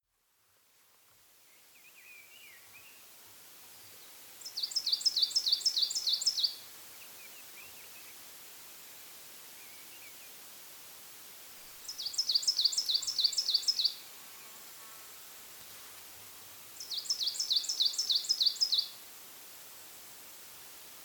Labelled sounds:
Coal Tit (Periparus ater)
- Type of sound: song
- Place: Montagna dei Fiori, AP, Italy
- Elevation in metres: 1100
- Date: 2017-04-23 10:00